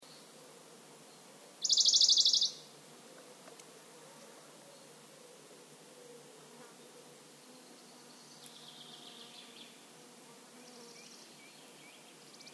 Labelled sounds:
Western Bonelli's Warbler (Phylloscopus bonelli)
- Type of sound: song
- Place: Vouillé, Vienne, Poitou-Charentes, France
- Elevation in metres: 160
- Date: 2015-04-12 17:00
- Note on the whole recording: Mixed forest (here beech/oak)